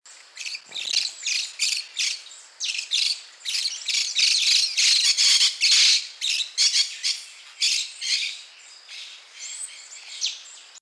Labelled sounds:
Maroon-bellied Parakeet (Pyrrhura frontalis)
- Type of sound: flight call
- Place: Ubatuba, SP. Corcovado, Brazil
- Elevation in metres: 20
- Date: 1994-10-09 08:05
- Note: humid forest - small flock in flight